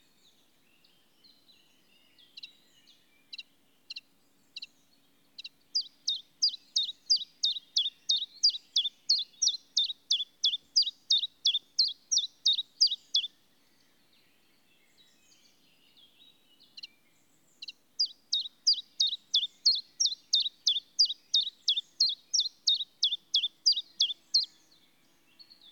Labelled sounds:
Common Chiffchaff (Phylloscopus collybita)
- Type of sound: song
- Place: Ärtsjöarna, Falun, Sweden
- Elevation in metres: 180
- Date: 2014-06-12 04:22
- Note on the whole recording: Song from a thick spruce in the forest. Sunny and warm weather